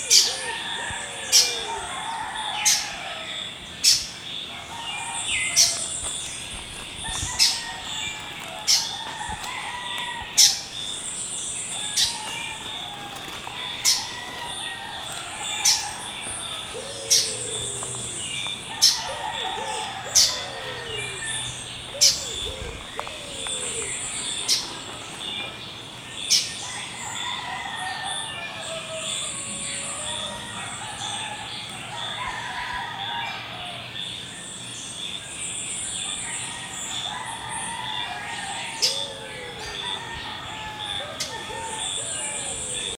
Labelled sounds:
Puerto Rican Tanager (Nesospingus speculiferus)
- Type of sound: call